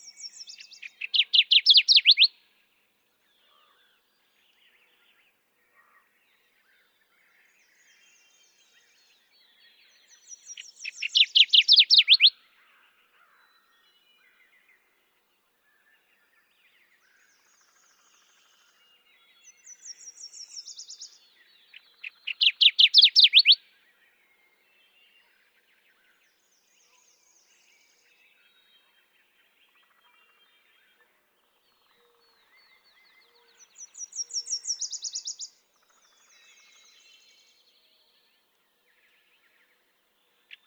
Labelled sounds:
Kirtland's Warbler (Setophaga kirtlandii)
- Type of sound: song